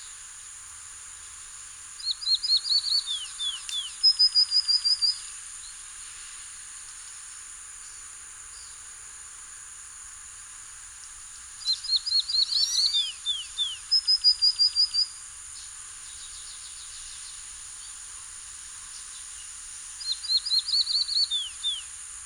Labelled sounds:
Morelet's Seedeater (Sporophila morelleti)
- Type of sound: song